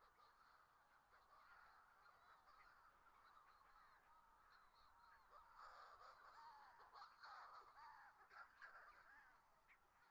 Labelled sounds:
Manx Shearwater (Puffinus puffinus)